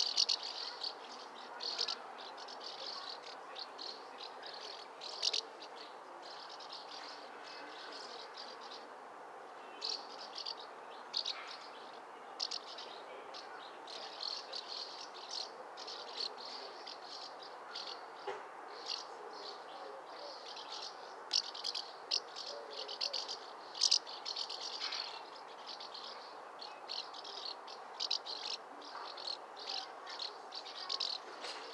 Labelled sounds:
Common House Martin (Delichon urbicum)
- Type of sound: flight call